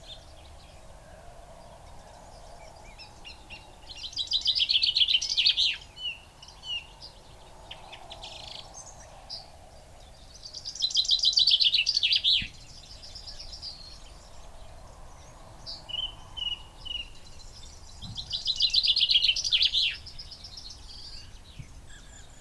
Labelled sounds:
Common Chaffinch (Fringilla coelebs)
- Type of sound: song